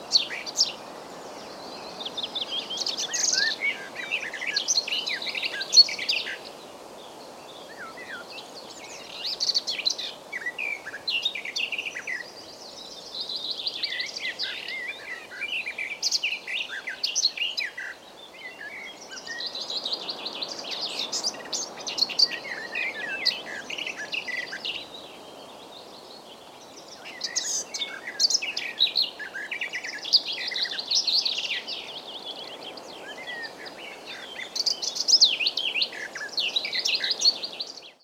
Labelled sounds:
Garden Warbler (Sylvia borin)
- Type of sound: song